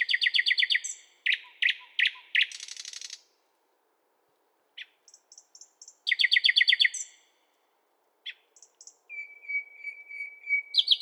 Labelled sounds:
Common Nightingale (Luscinia megarhynchos)
- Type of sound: song